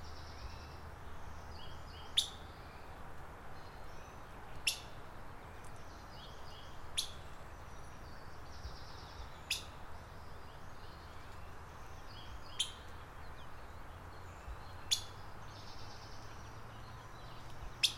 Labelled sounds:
Black-headed Grosbeak (Pheucticus melanocephalus)
- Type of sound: adult male Recorded on a Marantz PMD661 recorder using a Sennheiser ME66 microphone. playback-used:no